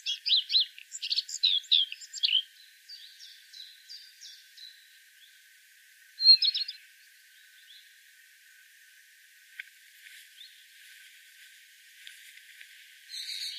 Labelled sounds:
Common Redstart (Phoenicurus phoenicurus)